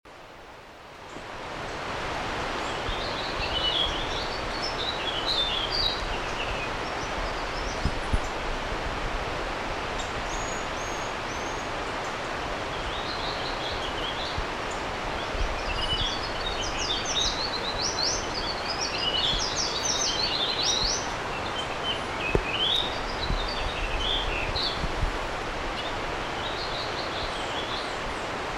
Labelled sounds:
Golden-fronted Whitestart (Myioborus ornatus)
- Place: Parque Regional Ucumarí, Colombia
- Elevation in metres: 2250
- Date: 2001-07-16